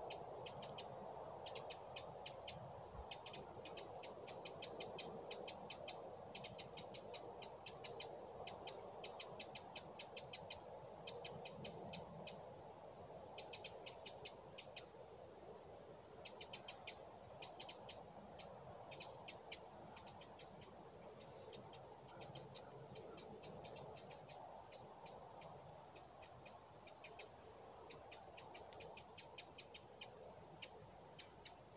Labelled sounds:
Eurasian Wren (Troglodytes troglodytes)
- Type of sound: alarm call